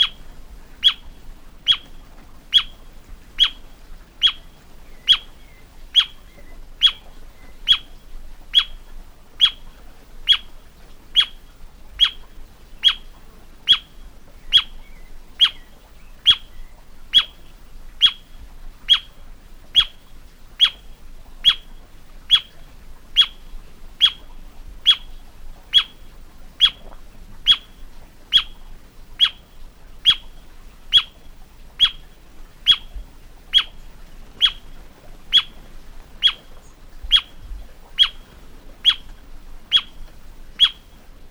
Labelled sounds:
Brasilia Tapaculo (Scytalopus novacapitalis)
- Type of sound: song